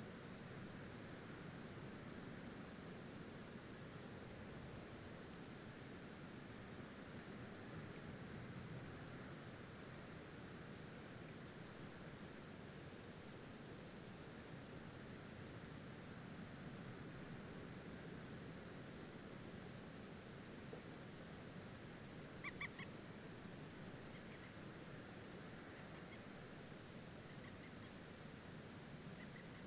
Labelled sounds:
Common Moorhen (Gallinula chloropus)
- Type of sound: nocturnal flight call